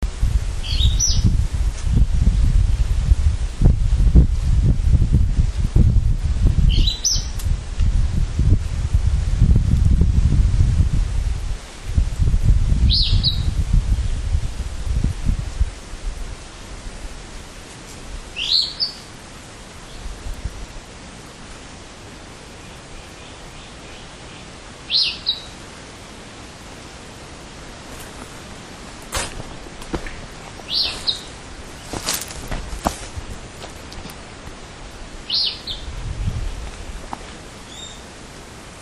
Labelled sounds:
Micronesian Myzomela (Myzomela rubratra)
- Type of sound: song
- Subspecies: asuncionis
- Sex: male
- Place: Alamagan, Micronesia
- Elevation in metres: 25
- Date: 2010-05-23
- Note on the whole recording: Various song phrases